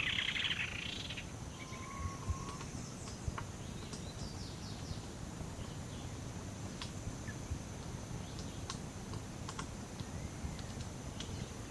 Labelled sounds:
Rusty-winged Antwren (Herpsilochmus frater)
- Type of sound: song